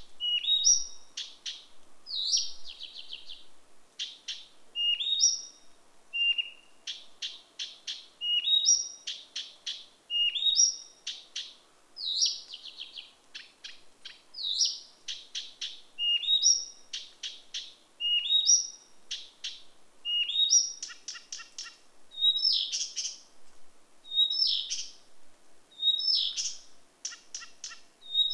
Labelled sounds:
Blyth's Reed Warbler (Acrocephalus dumetorum)